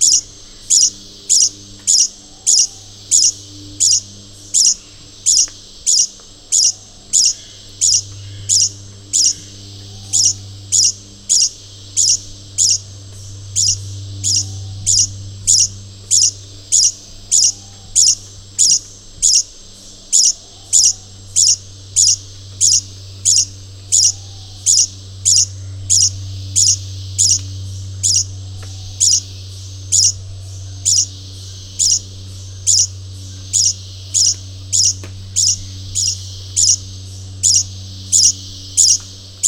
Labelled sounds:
Long-billed Hermit (Phaethornis longirostris)
- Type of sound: song